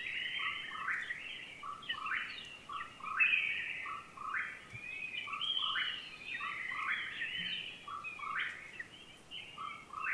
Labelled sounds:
Mexican Whip-poor-will (Antrostomus arizonae)
- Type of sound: call